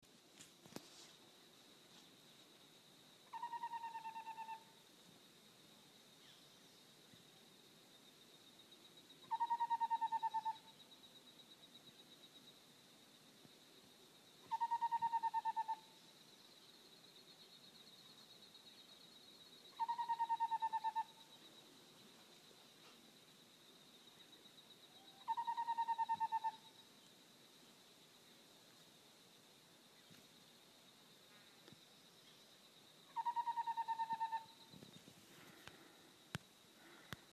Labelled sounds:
White-browed Scimitar Babbler (Pomatorhinus schisticeps)
- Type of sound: call
- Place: Mount Lang Bian, Lạc Dương, Lâm Đồng, Vietnam
- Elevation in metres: 1900
- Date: 2014-02-11 16:00
- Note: Thanks to xeno canto members for ID